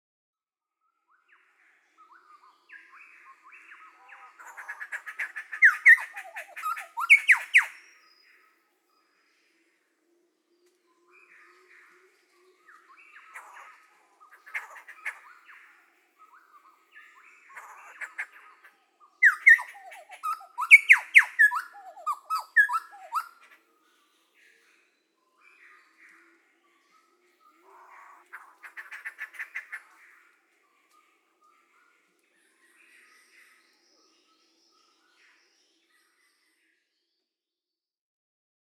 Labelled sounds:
Chowchilla (Orthonyx spaldingii)
- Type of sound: call, song
- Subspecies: melasmenus
- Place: Mt Lewis, Atherton Tableland, Qld, Australia
- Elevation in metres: 1000
- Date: 2020-01-15 07:30